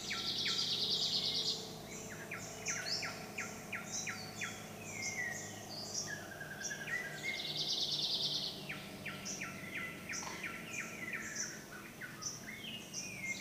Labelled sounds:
Arctic Warbler (Phylloscopus borealis)
- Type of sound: song